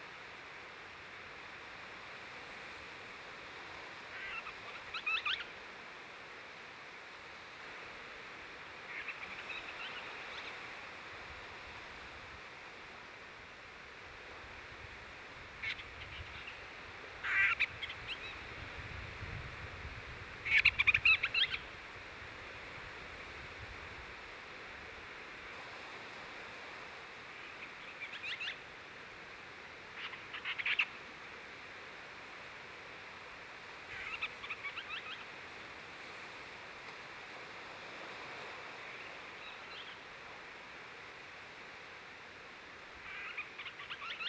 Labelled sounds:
Band-rumped Storm Petrel (Hydrobates castro)
- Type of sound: song